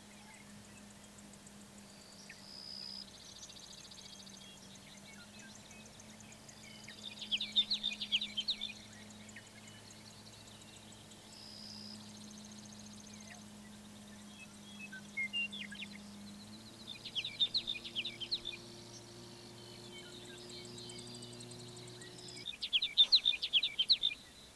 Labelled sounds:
Sagebrush Sparrow (Artemisiospiza nevadensis)
- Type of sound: song